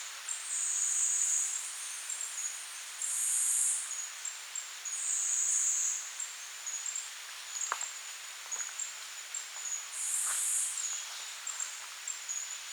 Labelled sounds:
Greater Antillean Bullfinch (Melopyrrha violacea)
- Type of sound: song
- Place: Ecclesdown Road, Portland Parish, Jamaica
- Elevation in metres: 140
- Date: 2018-07-13 10:30